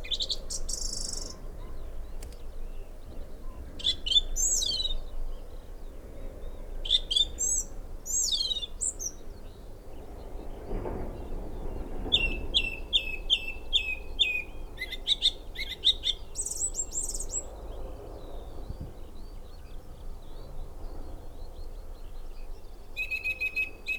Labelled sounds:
Song Thrush (Turdus philomelos)
- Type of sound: song